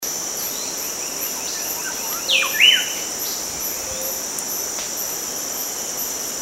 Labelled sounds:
Black-bellied Wren (Pheugopedius fasciatoventris)
- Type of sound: song
- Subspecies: albigularis
- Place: Western Darien, trail to La Marea, Panama
- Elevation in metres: 100
- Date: 2009-01-20
- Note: One song snippet never repeated, there is another bird in the back ground